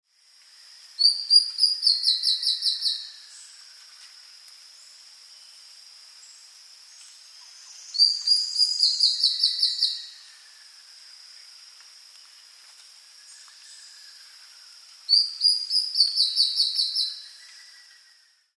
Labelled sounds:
Dull-mantled Antbird (Sipia laemosticta)
- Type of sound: song
- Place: Rancho Naturalista, Costa Rica
- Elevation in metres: 950
- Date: 2016-09-22 08:30